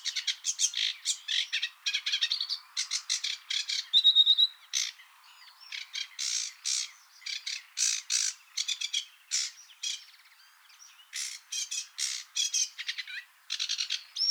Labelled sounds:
Sedge Warbler (Acrocephalus schoenobaenus)
- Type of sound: song